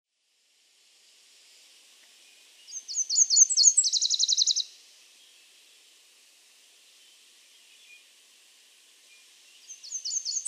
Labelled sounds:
Nashville Warbler (Leiothlypis ruficapilla)
- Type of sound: song
- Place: Réserve faunique des Laurentides (Lac Faguet), Charlevoix, Québec, Canada
- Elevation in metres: 650
- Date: 2013-06-15 06:02
- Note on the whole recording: Habitat: young coniferous forest